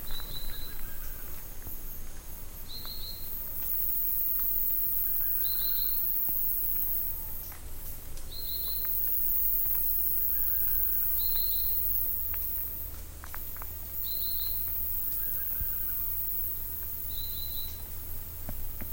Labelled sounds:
Plumbeous Euphonia (Euphonia plumbea)
- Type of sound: song
- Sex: male
- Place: Estrada do Portão, Parque Nacional do Viruá, Caracaraí, Roraima, Brazil
- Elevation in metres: 90
- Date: 2015-07-14 15:00